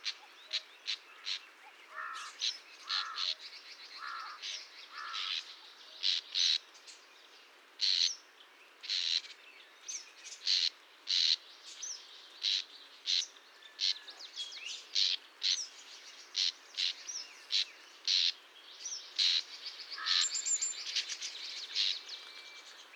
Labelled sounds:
Blunt-winged Warbler (Acrocephalus concinens)
- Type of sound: call